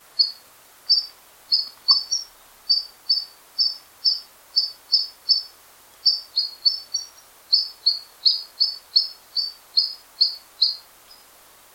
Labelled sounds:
Pygmy Nuthatch (Sitta pygmaea)
- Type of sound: call
- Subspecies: melanotis
- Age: adult
- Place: Aspendale (near Bishop), Inyo County, California, United States
- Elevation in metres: 2600
- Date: 2019-01-22 10:30
- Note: Jeffrey Pine and Aspen Forest Tascam DR-05 Audacity